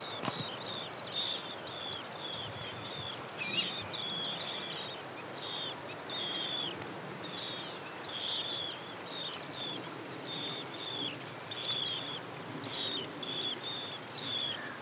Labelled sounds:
Dunlin (Calidris alpina)
- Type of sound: flight call
- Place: Cabanas de Tavira (near Tavira), Tavira, Faro, Portugal
- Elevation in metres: 0
- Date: 2019-03-23 18:27